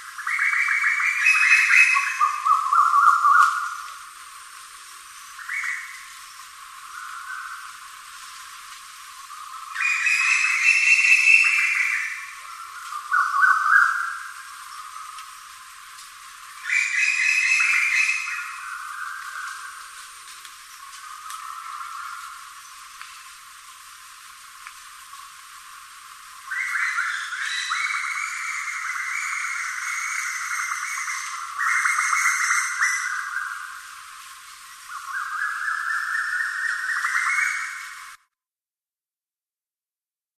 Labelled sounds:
Asian Koel (Eudynamys scolopaceus)